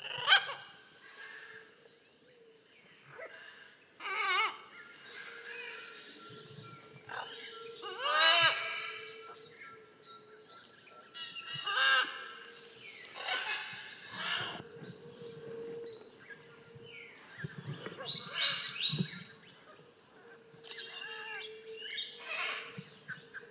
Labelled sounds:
Military Macaw (Ara militaris)
- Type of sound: call